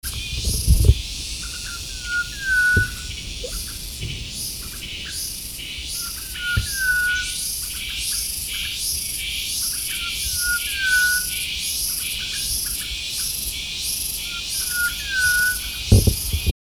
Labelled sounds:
Dark-throated Oriole (Oriolus xanthonotus)
- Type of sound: song
- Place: Sabah (near Keningau), Bahagian Pedalaman, Sabah, Malaysia
- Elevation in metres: 1100
- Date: 2017-03-17 10:00
- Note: Gear used Zoom H5 Recorder Zoom Shotgun Stereo Microphone SSH-6